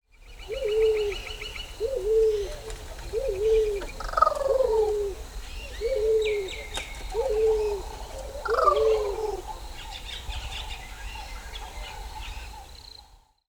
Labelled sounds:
Mourning Collared Dove (Streptopelia decipiens)
- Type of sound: call, song
- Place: Limpopo River, Botswana
- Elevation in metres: 550
- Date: 2023-09-04 17:00